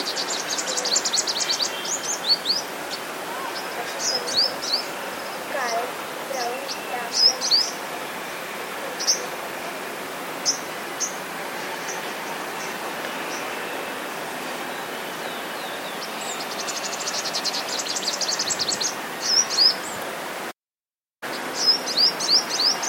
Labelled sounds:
Purple-rumped Sunbird (Leptocoma zeylonica)
- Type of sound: song
- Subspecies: flaviventris
- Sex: male
- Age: adult
- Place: Pune, Pune, Maharashtra, India
- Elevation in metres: 650
- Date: 2011-09-12 14:20